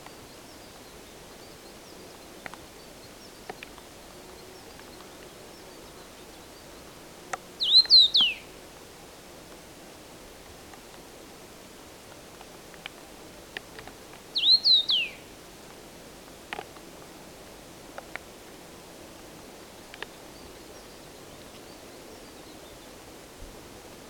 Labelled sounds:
Common Rosefinch (Carpodacus erythrinus)
- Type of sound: song